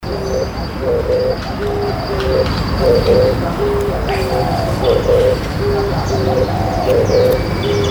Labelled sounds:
Oriental Turtle Dove (Streptopelia orientalis)
- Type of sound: Song
- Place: Shenkeng, Taipei County, Taiwan
- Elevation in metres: 50
- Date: 2008-05-15
- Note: The coordinate: N25°0’26.58, E121°37’58.18